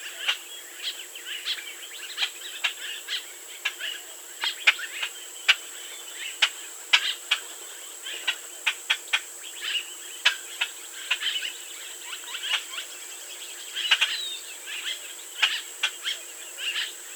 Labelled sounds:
Great-tailed Grackle (Quiscalus mexicanus)